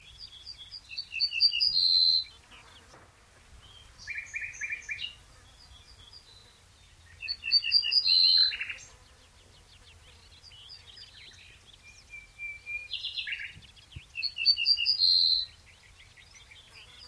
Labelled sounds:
Ortolan Bunting (Emberiza hortulana)
- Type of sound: song
- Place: Frozes, Vienne, Poitou-Charentes, France
- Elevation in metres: 150
- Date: 2013-05-27 09:30